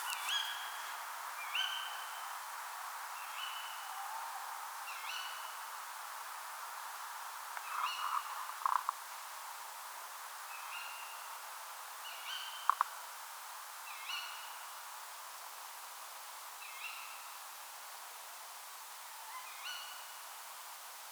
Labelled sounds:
Tawny Owl (Strix aluco)
- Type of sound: call
- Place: Arrondissement Mechelen (near Puurs-Sint-Amands), Antwerpen, Vlaams Gewest, Belgium
- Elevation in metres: 20
- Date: 2023-01-23 20:35